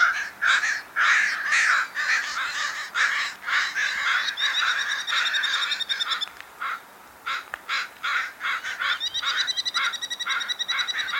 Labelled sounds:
Merlin (Falco columbarius)
- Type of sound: alarm call